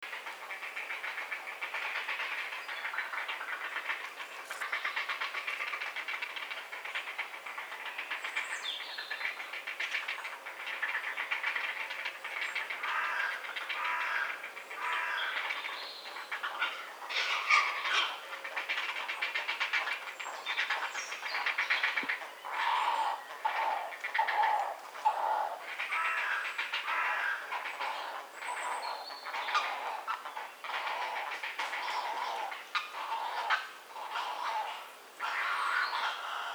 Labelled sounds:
Grey Heron (Ardea cinerea)
- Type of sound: begging call
- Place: Grünsink (near Hofstetten), Landsberg am Lech, Oberbayern, Bayern, Germany
- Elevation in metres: 650
- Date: 2015-06-28 18:09
- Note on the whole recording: Same scenario as in XC261369, two weeks later. Begging calls in nest two